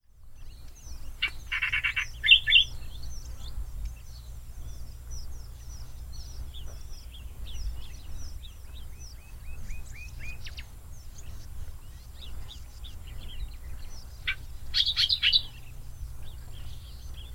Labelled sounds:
Australian Reed Warbler (Acrocephalus australis)
- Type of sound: song
- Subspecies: sumbae
- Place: Bipolo, Timor, Indonesia
- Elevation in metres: 10
- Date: 2016-10-10 11:00